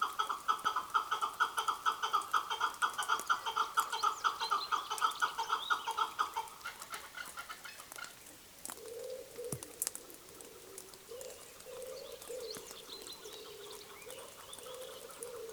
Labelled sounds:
Chukar Partridge (Alectoris chukar)
- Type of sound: song